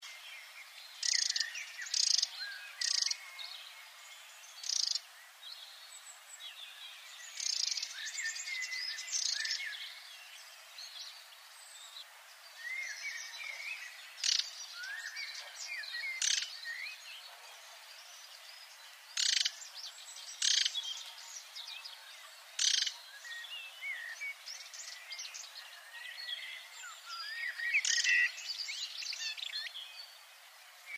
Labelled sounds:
Moltoni's Warbler (Curruca subalpina)
- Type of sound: call
- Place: Ne, Genova, Italy
- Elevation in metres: 730
- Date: 2016-06-12 11:00